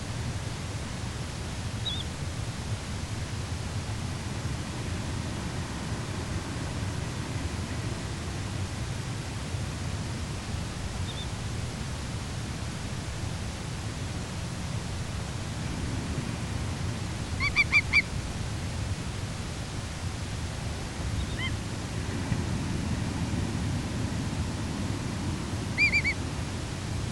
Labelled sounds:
Eurasian Whimbrel (Numenius phaeopus)
- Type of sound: nocturnal flight call